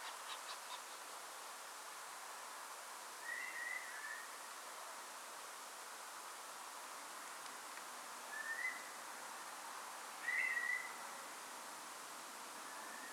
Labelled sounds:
Eurasian Curlew (Numenius arquata)